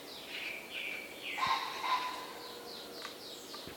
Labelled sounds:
Common Pheasant (Phasianus colchicus)
- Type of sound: call
- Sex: male
- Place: Gunsan, Jeollabuk-do, South Korea
- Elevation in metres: 40
- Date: 2021-06-14 06:00